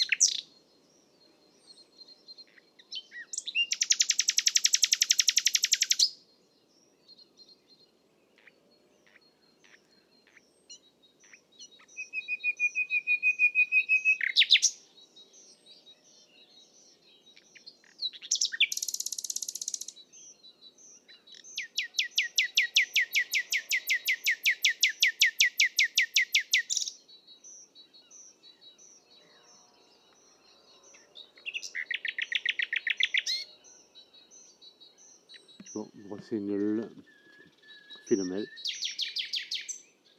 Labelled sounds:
Common Nightingale (Luscinia megarhynchos)
- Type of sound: song